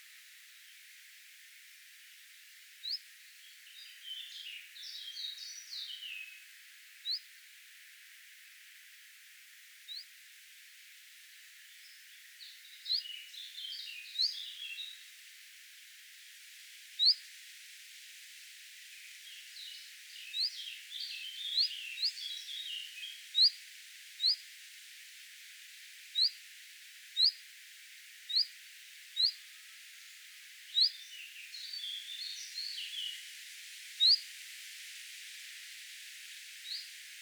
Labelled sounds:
Common Chiffchaff (Phylloscopus collybita)
- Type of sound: call